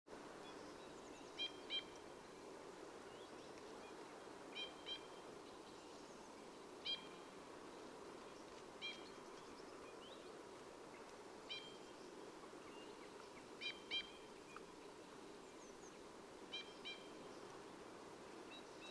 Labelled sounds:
Two-barred Crossbill (Loxia leucoptera)
- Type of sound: call
- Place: Almö, Almnäs Hjo Västergötland, Sweden
- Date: 2011-08-13 08:29
- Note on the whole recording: Feeding birds